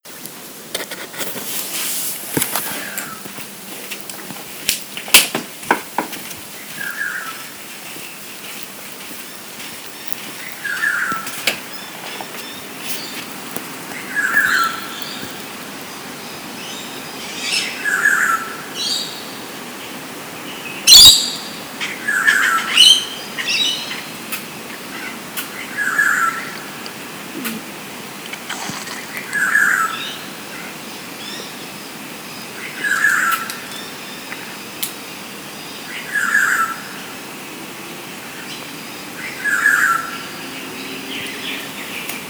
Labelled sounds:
Olive-backed Oriole (Oriolus sagittatus)
- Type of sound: call
- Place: Frenchs Forest, New South Wales, Australia
- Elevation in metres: 150
- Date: 2013-10-29 05:30
- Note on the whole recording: Hi there it is the bird call that you first hear, then it repeats throught the recording. We have lived in the area for about 25 years, and I do not remember hearing this bird call before. I would like to know what it is